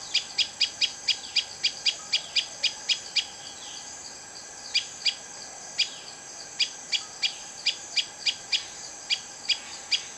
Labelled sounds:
Common Tailorbird (Orthotomus sutorius)
- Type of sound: alarm call